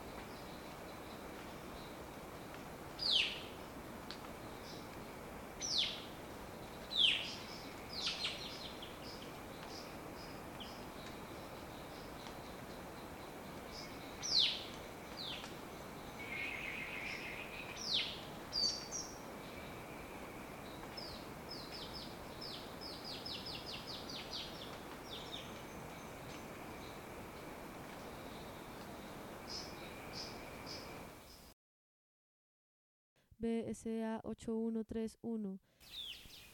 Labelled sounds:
White-capped Tanager (Sericossypha albocristata)